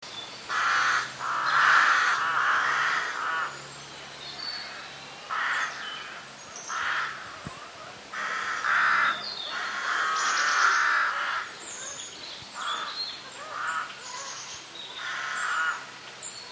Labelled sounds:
Rook (Corvus frugilegus)
- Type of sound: call
- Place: Wallington Hall, Northumberland, United Kingdom
- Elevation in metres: 160
- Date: 2010-10-24 12:00